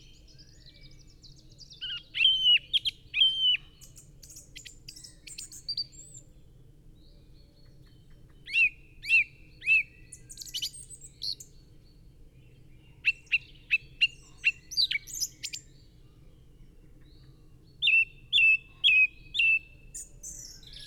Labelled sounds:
Song Thrush (Turdus philomelos)
- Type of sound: song